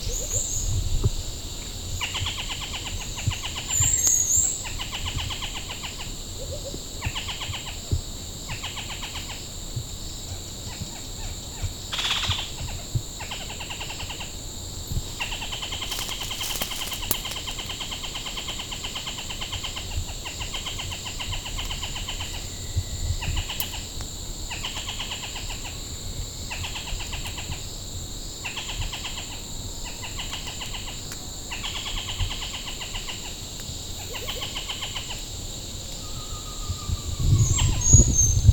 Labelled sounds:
Philippine Trogon (Harpactes ardens)
- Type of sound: call
- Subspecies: ardens
- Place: PICOP, Philippines
- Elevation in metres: 160
- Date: 2016-08-10 17:00